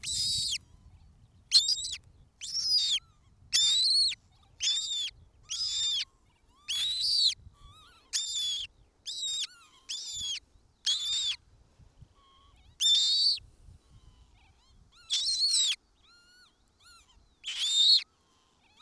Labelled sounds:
Northern Lapwing (Vanellus vanellus)
- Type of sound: alarm call
- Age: juvenile
- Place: Vecumnieku pagasts, Vecumnieki Municipality, Latvia
- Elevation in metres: 30
- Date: 2018-05-20 11:28
- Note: The bird in hand for helping